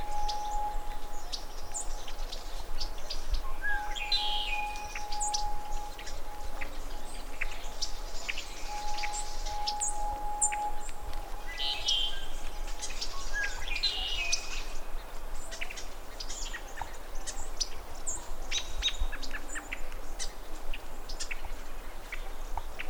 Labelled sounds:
American Robin (Turdus migratorius)
- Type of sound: call